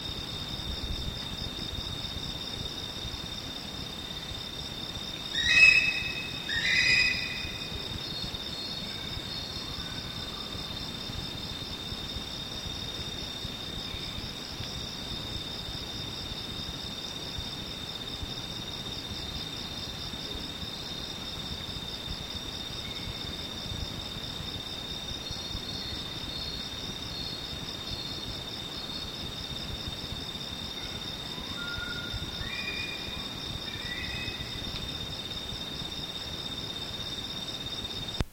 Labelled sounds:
Dusky Megapode (Megapodius freycinet)
- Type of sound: call
- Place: Bacan Island, Indonesia
- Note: Previously published on AVoCet as AV5287. Certainty: 100%. ID determined by: not specifically indicated; recordist normally sees birds recorded and indicates if any question. GPS: centroid; Googl Earth; PCR. Recorded November 1991